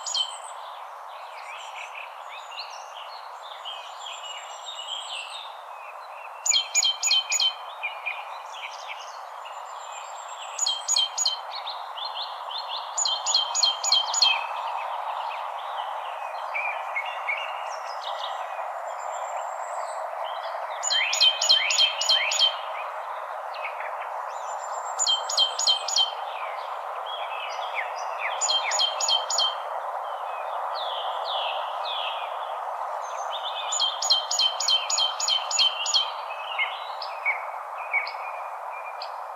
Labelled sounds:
Great Tit (Parus major)